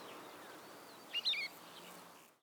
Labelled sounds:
Woodlark (Lullula arborea)
- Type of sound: flight call
- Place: Gmina Narewka (near Siemianówka), Powiat hajnowski, Podlaskie, Poland
- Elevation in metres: 150
- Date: 2021-07-19 05:35